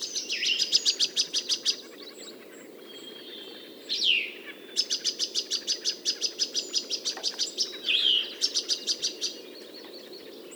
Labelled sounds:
Cassin's Vireo (Vireo cassinii)
- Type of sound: song